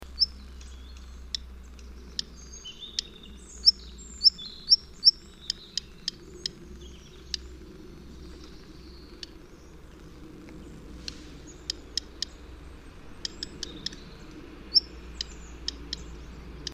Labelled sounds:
Black Redstart (Phoenicurus ochruros)
- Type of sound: call
- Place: Torrent de Masquefa, Spain
- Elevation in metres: 180
- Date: 2016-10-31 10:21